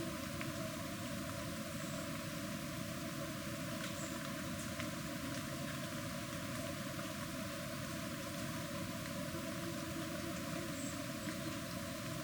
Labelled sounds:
Common Blackbird (Turdus merula)